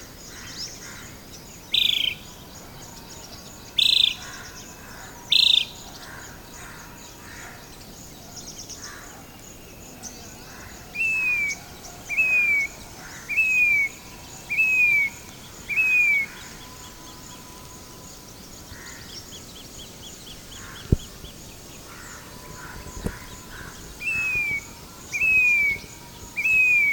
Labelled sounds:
Grey-bellied Cuckoo (Cacomantis passerinus)